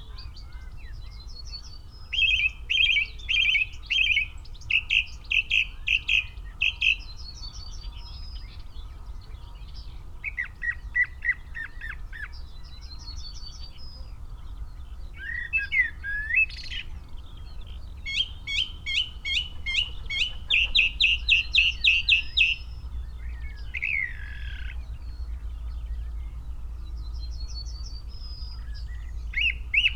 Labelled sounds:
Song Thrush (Turdus philomelos)
- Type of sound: song